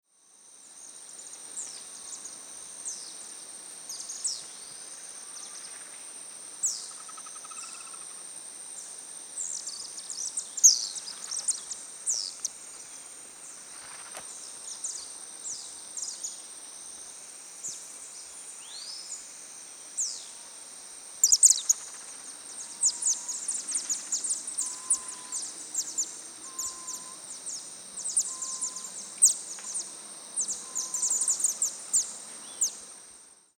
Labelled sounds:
Band-rumped Swift (Chaetura spinicaudus)
- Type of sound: flight call
- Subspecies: spinicaudus
- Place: Régina, Montagne tortue, French Guiana
- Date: 2010-09-14